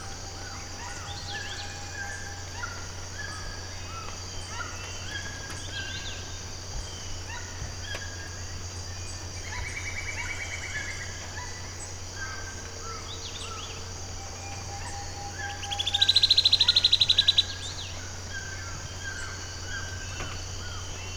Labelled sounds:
Guianan Woodcreeper (Lepidocolaptes albolineatus)
- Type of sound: song